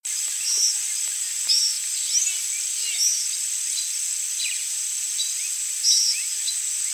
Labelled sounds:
Neotropical Palm Swift (Tachornis squamata)
- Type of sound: flight call
- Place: Roura, Beauséjour, French Guiana
- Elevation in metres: 110
- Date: 2018-11-18 17:30